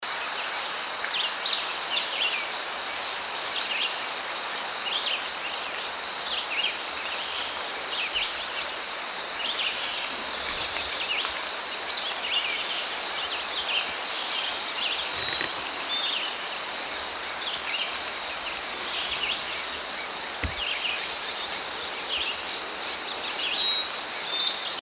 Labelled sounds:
Northern Parula (Setophaga americana)
- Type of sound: song
- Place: Cherohala Skyway, West Rattlesnake Trail, Cherokee National Forest, Tennessee, United States
- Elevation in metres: 800
- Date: 2012-06-03